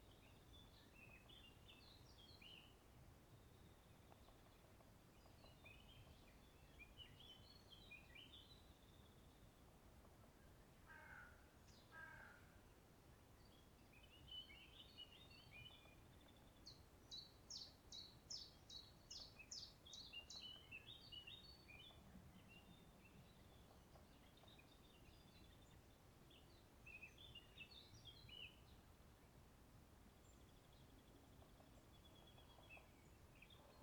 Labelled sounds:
Common Chiffchaff (Phylloscopus collybita)